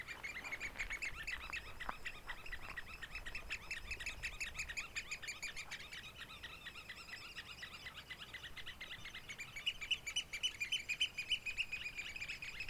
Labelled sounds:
Eurasian Oystercatcher (Haematopus ostralegus)
- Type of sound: call
- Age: adult
- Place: Kinloch, Isle of Rum, Scotland, United Kingdom
- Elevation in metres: 10
- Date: 2021-07-22 08:50